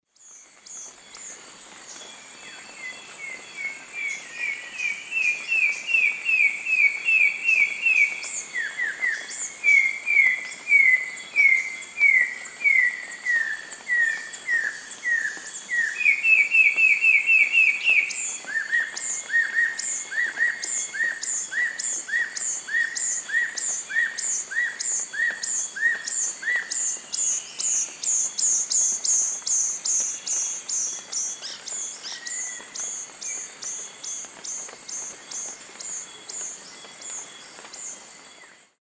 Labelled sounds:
Lemon-spectacled Tanager (Chlorothraupis olivacea)
- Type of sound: dawn song
- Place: Esmeraldas: Playa de Oro, foothill zone ca. 7 km E of village, Río Santiago, Ecuador
- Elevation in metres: 130
- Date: 1998-01-16